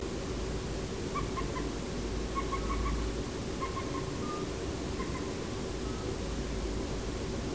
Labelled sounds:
Common Moorhen (Gallinula chloropus)
- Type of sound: call
- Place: Ayrens, Cantal, Auvergne-Rhône-Alpes, France
- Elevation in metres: 600
- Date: 2020-04-10 22:43
- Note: Hello Does anyone have an idea for this species ? thanks